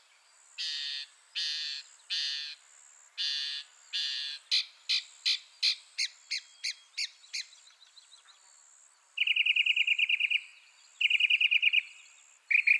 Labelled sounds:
Northern Mockingbird (Mimus polyglottos)
- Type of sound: song